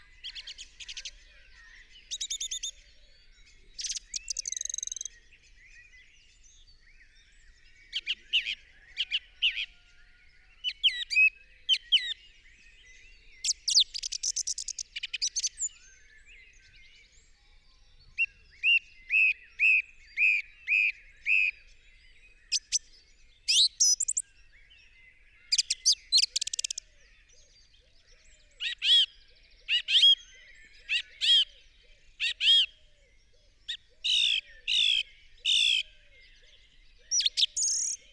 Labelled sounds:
Song Thrush (Turdus philomelos)
- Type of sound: song
- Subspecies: clarkei
- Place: Ryedale District (near Helperthorpe), North Yorkshire, England, United Kingdom
- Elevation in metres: 80
- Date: 2018-04-08 04:55